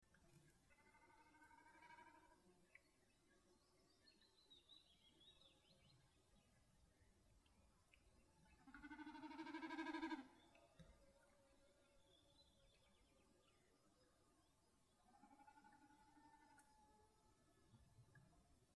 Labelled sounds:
Common Snipe (Gallinago gallinago)
- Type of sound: drumming
- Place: Gmina Wola Uhruska, Włodawa County, Lublin Voivodeship, Poland
- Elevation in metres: 160
- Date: 2018-05-27 18:30
- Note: Display-flight, inundated forest with hundreds dead trees